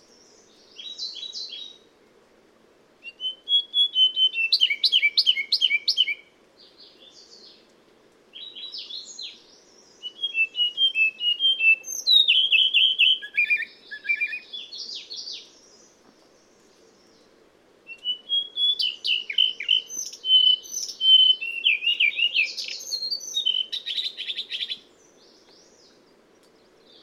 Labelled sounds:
Chinese Blue Flycatcher (Cyornis glaucicomans)
- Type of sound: song